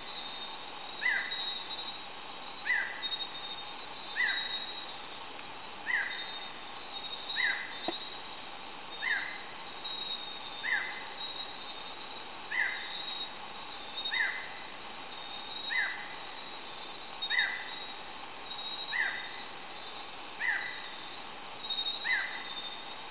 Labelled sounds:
Barred Forest Falcon (Micrastur ruficollis)
- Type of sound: dawn song